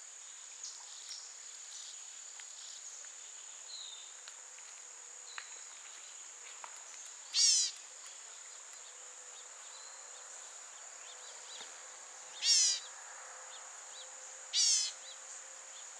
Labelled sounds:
Black-capped Gnatcatcher (Polioptila nigriceps)
- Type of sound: call